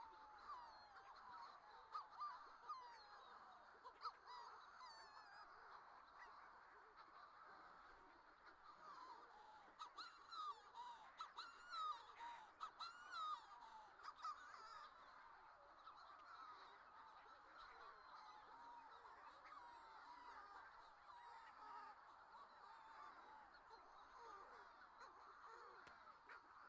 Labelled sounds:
Manx Shearwater (Puffinus puffinus)